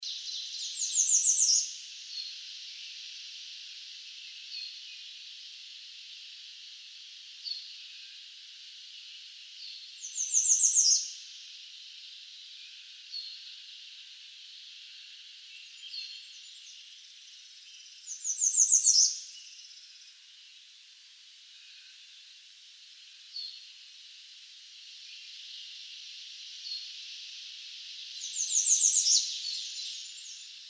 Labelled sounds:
American Redstart (Setophaga ruticilla)
- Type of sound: song
- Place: Big Lake, near Chetwynd, British Columbia, Canada
- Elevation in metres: 700
- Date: 2014-06-19 05:11
- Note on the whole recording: one-year-old male